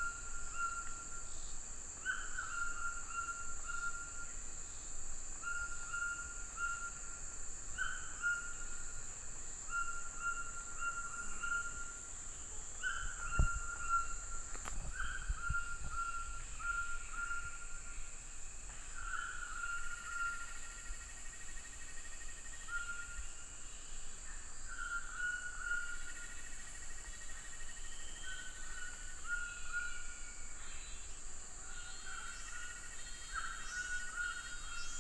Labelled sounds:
White-throated Toucan (Ramphastos tucanus)